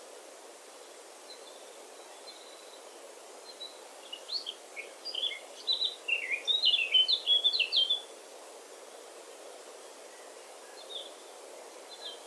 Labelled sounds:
Eurasian Blackcap (Sylvia atricapilla)
- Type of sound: song